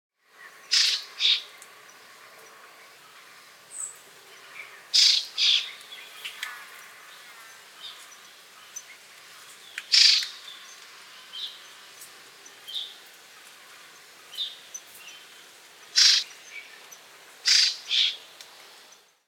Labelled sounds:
Pin-striped Tit-Babbler (Mixornis gularis)
- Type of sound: call
- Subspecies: lutescens
- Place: Doi Ang Khang, Chang Wat Chiang Mai, Thailand
- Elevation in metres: 1400
- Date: 2016-03-03 17:00